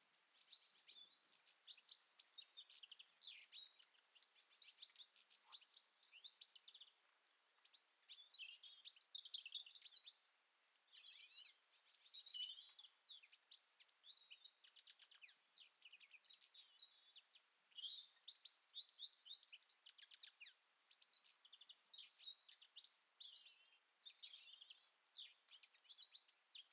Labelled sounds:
European Goldfinch (Carduelis carduelis)